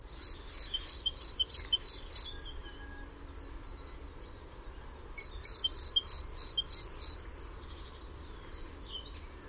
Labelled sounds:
Great Tit (Parus major)
- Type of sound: song
- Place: Corte, Corsica, France
- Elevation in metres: 550
- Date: 2011-04-05 06:30